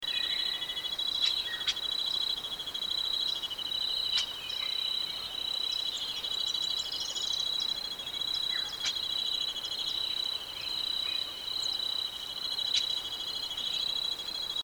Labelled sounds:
Lesser Seedcracker (Pyrenestes minor)
- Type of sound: call
- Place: Dzalanyama Forest Reserve, Lilongwe, Central Region, Malawi
- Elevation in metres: 1200
- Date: 2023-09-24